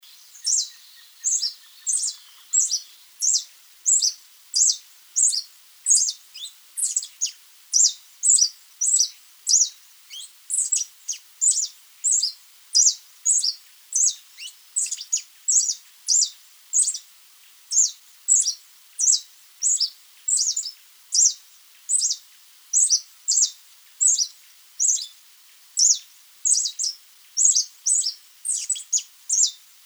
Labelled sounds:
Broad-tipped Hermit (Anopetia gounellei)
- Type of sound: song
- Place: Palmeiras, Chapada Diamantina, Bahia., Brazil
- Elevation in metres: 800
- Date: 1999-05-04 08:00
- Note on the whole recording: Rio Preto. Caatinga